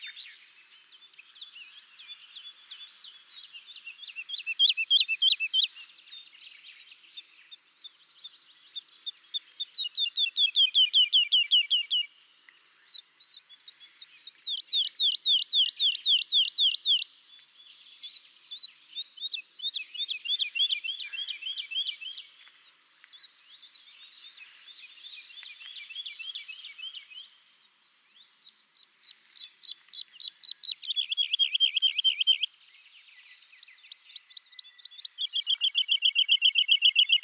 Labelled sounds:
Woodlark (Lullula arborea)
- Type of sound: song